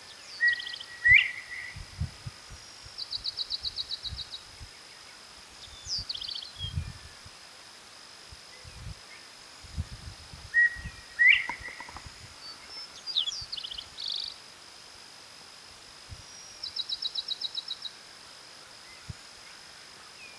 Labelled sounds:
Northern Bobwhite (Colinus virginianus)
- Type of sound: song